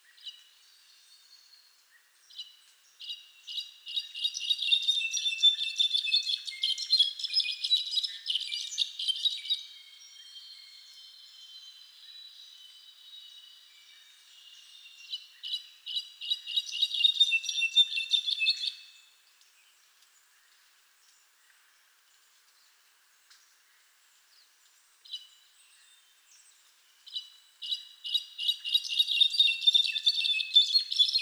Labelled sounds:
Brown-backed Solitaire (Myadestes occidentalis)
- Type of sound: song
- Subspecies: occidentalis
- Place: Mex DF entrance Desierto de los Leones, Mexico
- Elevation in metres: 2900
- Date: 2023-07-05 06:50